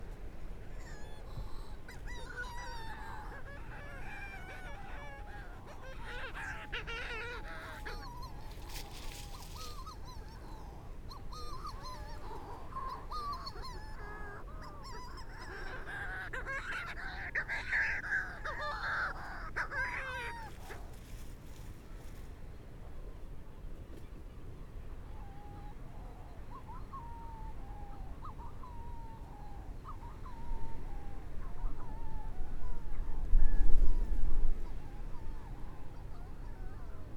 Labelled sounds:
Manx Shearwater (Puffinus puffinus)
- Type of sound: call
- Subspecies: puffinus
- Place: Marloes and St. Brides, Pembrokeshire, Wales, United Kingdom
- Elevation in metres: 30
- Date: 2016-05-20 23:57